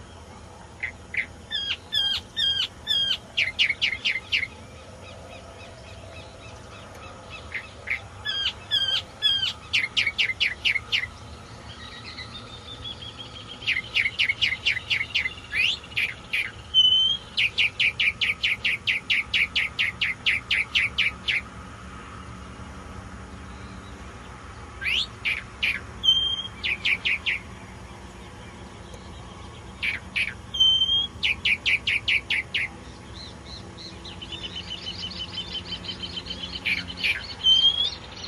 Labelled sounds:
Chalk-browed Mockingbird (Mimus saturninus)
- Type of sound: song